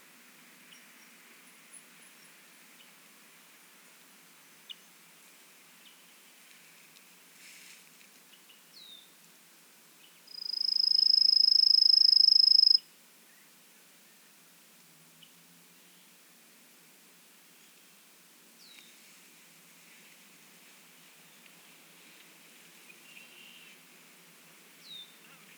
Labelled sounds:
Chipping Sparrow (Spizella passerina)
- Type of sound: song